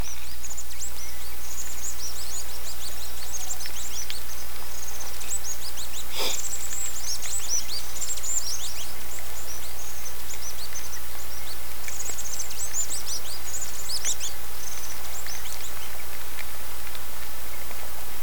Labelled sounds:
Rainbow-bearded Thornbill (Chalcostigma herrani)
- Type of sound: call
- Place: Colombia Finca el Vergel, Vereda Toche, limite entre Cajamarca y Salento entre Quindio y Tolima, Colombia
- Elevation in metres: 3600
- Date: 2008-05-02 07:20